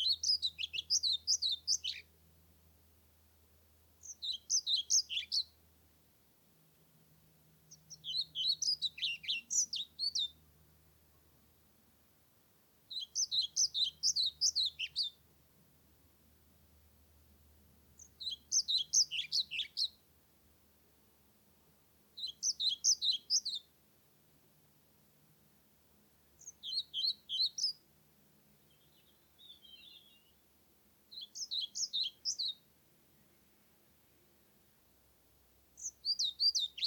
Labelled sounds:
European Pied Flycatcher (Ficedula hypoleuca)
- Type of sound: song